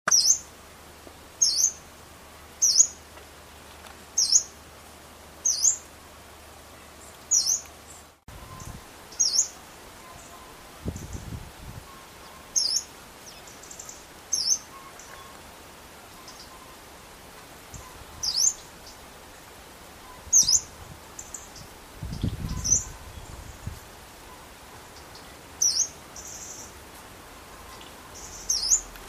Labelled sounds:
Yellow-browed Warbler (Phylloscopus inornatus)
- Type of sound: call
- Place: Ventotene, Lazio Region, Italy
- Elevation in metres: 20
- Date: 2016-10-22 14:30
- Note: An individual hopping among the trees in the Hotel Cala dei Romani's garden